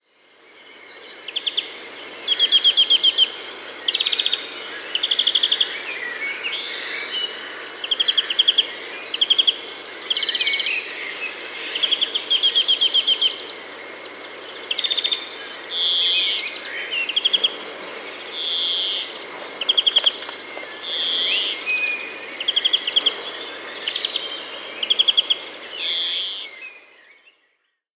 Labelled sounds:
European Greenfinch (Chloris chloris)
- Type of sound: song
- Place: Avesa, Verona, Veneto, Italy
- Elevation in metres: 100
- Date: 2019-04-17 06:30